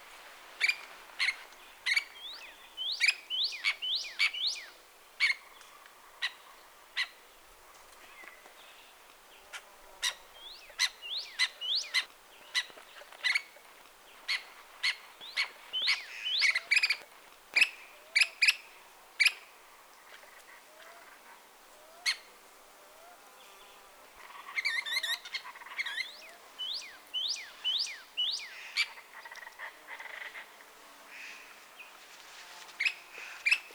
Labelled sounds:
Nutting's Flycatcher (Myiarchus nuttingi)